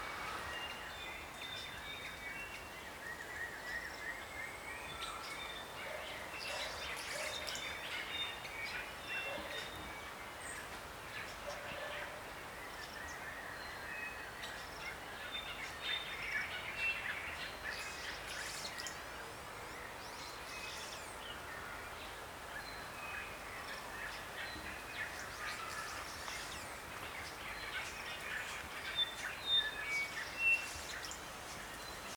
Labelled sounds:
Brown-throated Wattle-eye (Platysteira cyanea)
- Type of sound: song